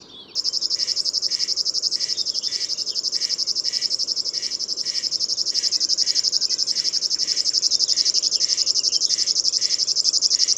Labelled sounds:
River Warbler (Locustella fluviatilis)
- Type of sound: song
- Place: Uppsala, Uppsala, Uppsala län, Sweden
- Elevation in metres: 10